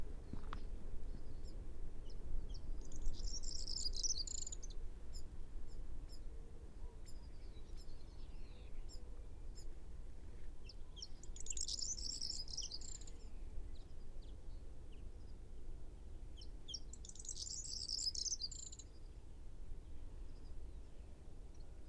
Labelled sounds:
Corn Bunting (Emberiza calandra)
- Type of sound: song
- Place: Ryedale District, (near West Lutton), North Yorkshire, England, United Kingdom
- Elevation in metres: 100
- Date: 2021-04-12 07:09